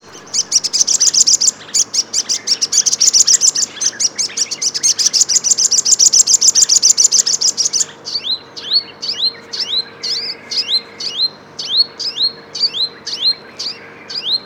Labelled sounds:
Olive-backed Sunbird (Cinnyris jugularis)
- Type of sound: song
- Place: Selingan "turtle" Island, Sabah Borneo, Malaysia
- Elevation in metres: 0
- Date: 2014-01-02 12:10